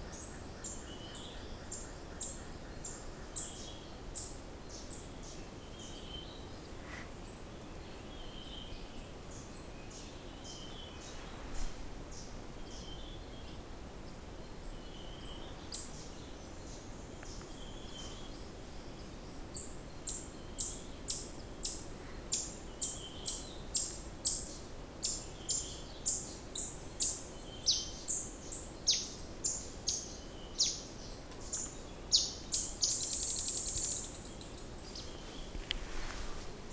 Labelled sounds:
Common Bush Tanager (Chlorospingus flavopectus)